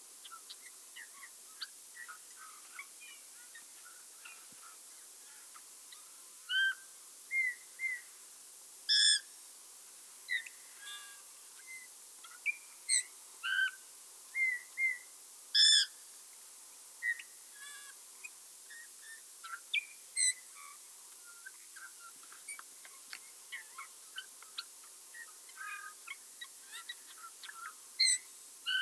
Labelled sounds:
Eurasian Bullfinch (Pyrrhula pyrrhula)
- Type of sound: song